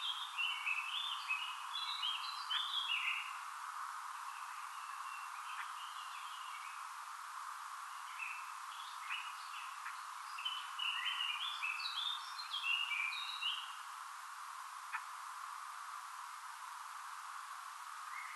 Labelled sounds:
Eurasian Blackcap (Sylvia atricapilla)
- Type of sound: song